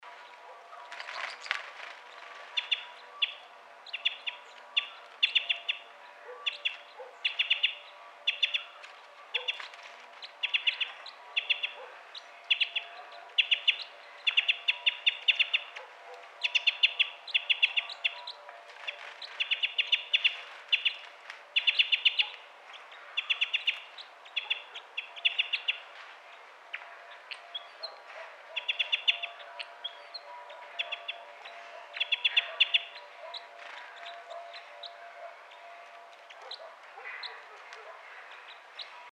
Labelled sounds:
Red Crossbill (Loxia curvirostra)
- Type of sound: call
- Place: Kőszeg, Kőszegi, Vas County, Hungary
- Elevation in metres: 600
- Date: 2015-12-27 10:30